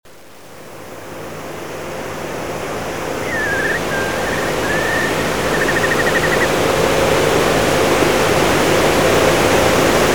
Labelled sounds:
Eurasian Whimbrel (Numenius phaeopus)
- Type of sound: call, flight call, nocturnal flight call, song
- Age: adult
- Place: Sgeith Chùrr, Highland, Scotland, United Kingdom
- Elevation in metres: 220
- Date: 2020-05-08 02:31
- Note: Series of two-note calls